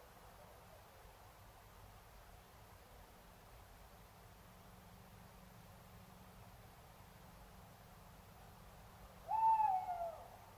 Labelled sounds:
Tawny Owl (Strix aluco)
- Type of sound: song